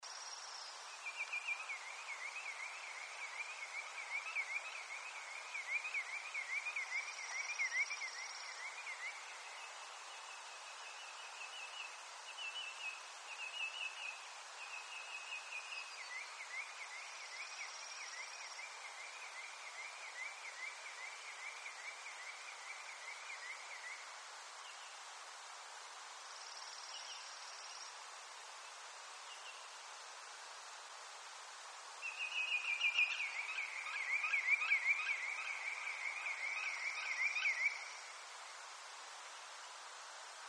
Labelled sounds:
Greater Yellowlegs (Tringa melanoleuca)
- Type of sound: call
- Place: Lower McKinley River, Denali National Park, Alaska, United States
- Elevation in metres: 223
- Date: 2013-06-10 04:41